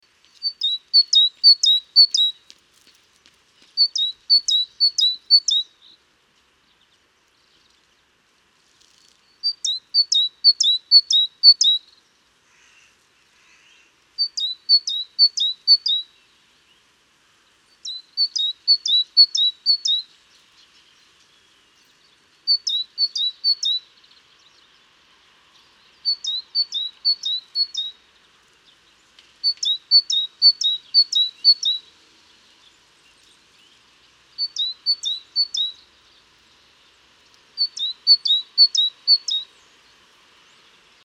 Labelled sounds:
Great Tit (Parus major)
- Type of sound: song
- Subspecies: major
- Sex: male
- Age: adult
- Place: Warsaw, Poland
- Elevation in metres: 100
- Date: 2020-01-18 14:00